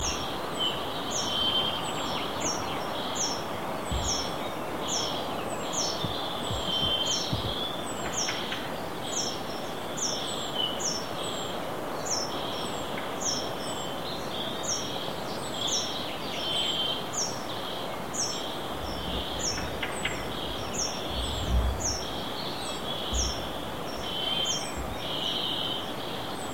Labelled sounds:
Brambling (Fringilla montifringilla)
- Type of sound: call
- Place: Straumsbukta, Norway
- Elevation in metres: 50
- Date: 2010-05-10 15:00